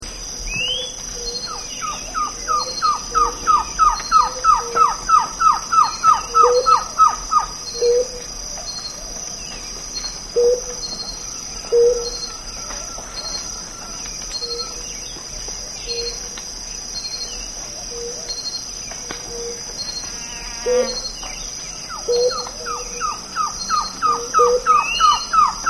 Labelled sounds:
Green-backed Trogon (Trogon viridis)
- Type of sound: Song
- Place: Pampa de San Lorenzo, Riberalta, Beni, Bolivia
- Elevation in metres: 140
- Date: 1995-06-13 8:15
- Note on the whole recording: Forest edge